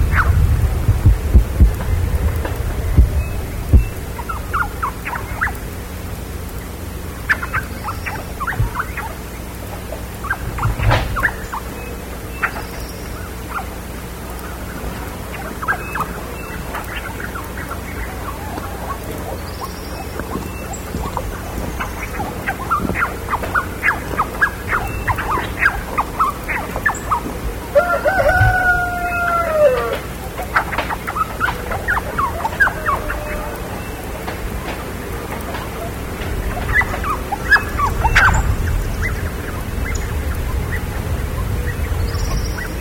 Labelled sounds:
Bicolored Wren (Campylorhynchus griseus)
- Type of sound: song